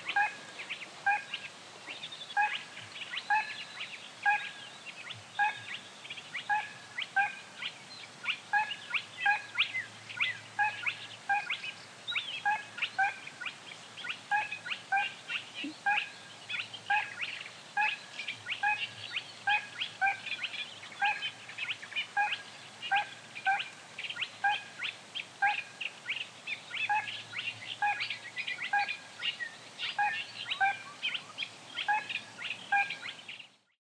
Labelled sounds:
Little Crake (Zapornia parva)
- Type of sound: song